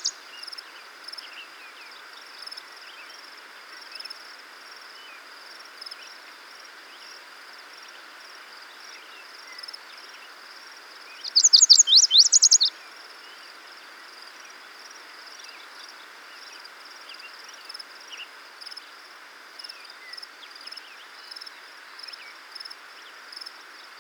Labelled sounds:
Lazuli Bunting (Passerina amoena)
- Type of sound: song